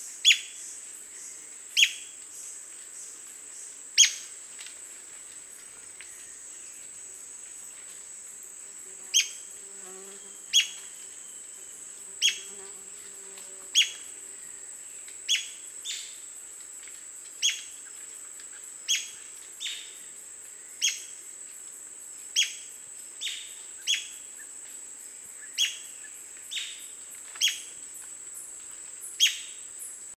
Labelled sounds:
White-crested Spadebill (Platyrinchus platyrhynchos)
- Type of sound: call